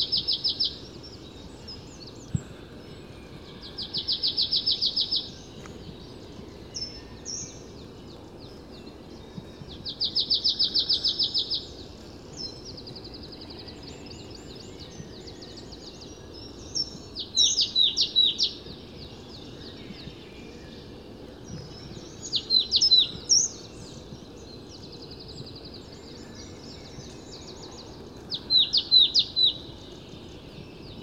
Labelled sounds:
Marsh Tit (Poecile palustris)
- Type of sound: song